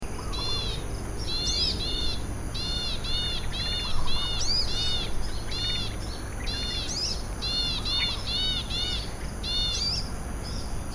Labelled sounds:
Yellow-bellied Prinia (Prinia flaviventris)
- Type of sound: call
- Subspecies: rafflesi
- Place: Port Dickson, Howes, Malaysia
- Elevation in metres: 50
- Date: 2012-09-10 07:10